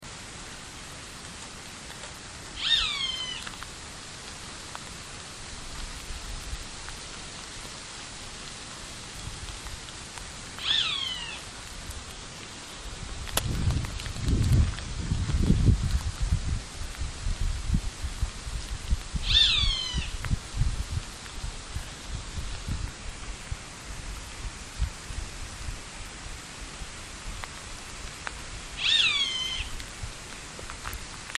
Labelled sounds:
Roadside Hawk (Rupornis magnirostris)
- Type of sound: call
- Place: PARNA da Lagoa do Peixe, Tavares, Rio Grande do Sul, Brazil
- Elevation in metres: 0
- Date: 2011-09-20 11:00